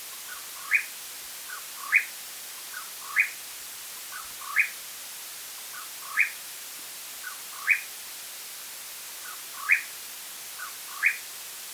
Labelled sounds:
Mexican Whip-poor-will (Antrostomus arizonae)
- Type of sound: song